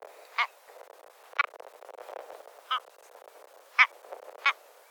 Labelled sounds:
Great Skua (Stercorarius skua)
- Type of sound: alarm call
- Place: Slettnes, Norway
- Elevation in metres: 20
- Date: 2011-07-28 10:00
- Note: Skua attacking recordist